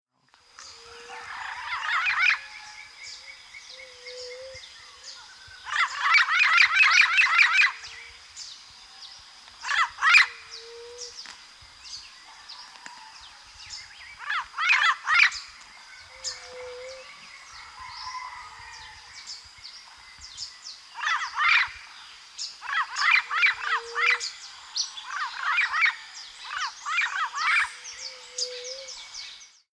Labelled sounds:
Yellow-crowned Amazon (Amazona ochrocephala)